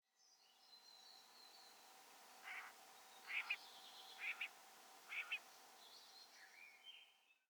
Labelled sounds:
Common Quail (Coturnix coturnix)
- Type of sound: nocturnal flight call
- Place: Panazol, Haute-Vienne, Nouvelle-Aquitaine, France
- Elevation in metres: 300
- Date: 2021-05-01 05:03